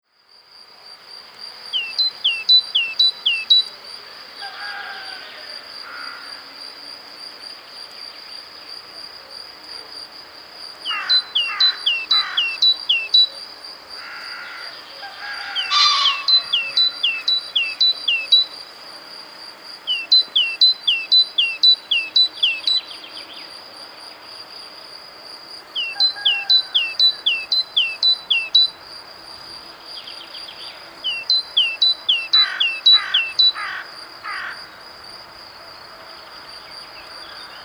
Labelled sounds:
Great Tit (Parus major)
- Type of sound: song
- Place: Gemeinde Jagerberg, Südoststeiermark, Steiermark, Austria
- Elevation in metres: 320
- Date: 2015-05-08
- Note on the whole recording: Perched on one of two trees, surrounded by fields. Morning